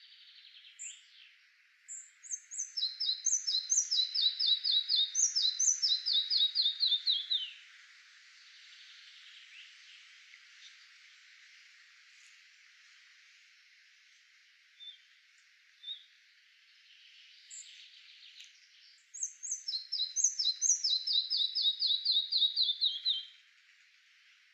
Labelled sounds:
Red-breasted Flycatcher (Ficedula parva)
- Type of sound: song
- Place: Otterlo, Ede, Gelderland, Netherlands
- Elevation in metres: 50
- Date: 2017-06-07 15:50